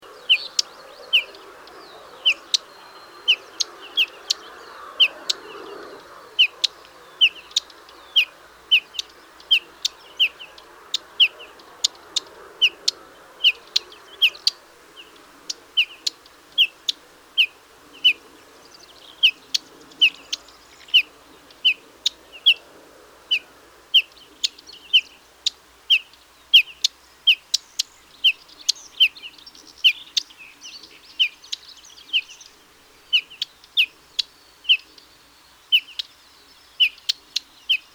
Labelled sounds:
Whinchat (Saxicola rubetra)
- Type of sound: alarm female
- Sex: female
- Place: Kotliny, Poland
- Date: 2012-06-13 08:15